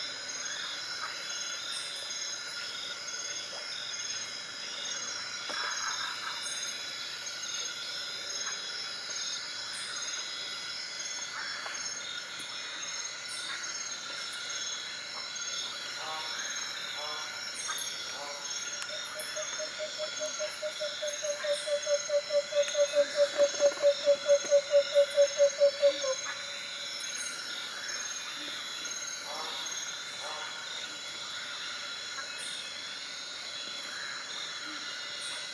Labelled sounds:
Tawny-bellied Screech Owl (Megascops watsonii)
- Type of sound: song